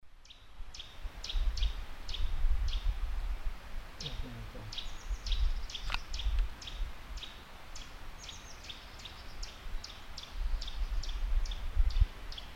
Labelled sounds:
Eurasian Nuthatch (Sitta europaea)
- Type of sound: call
- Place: Bertiz, Mugaire, Navarra, Spain
- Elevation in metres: 140
- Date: 2016-01-26 12:56